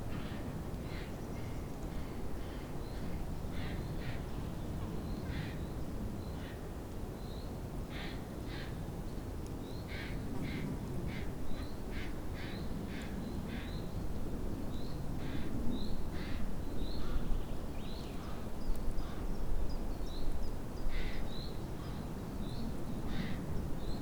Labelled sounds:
Northern Raven (Corvus corax)